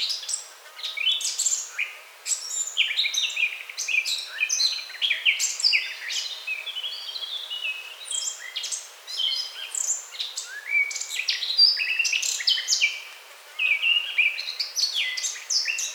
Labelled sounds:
Eurasian Blackcap (Sylvia atricapilla)
- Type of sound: song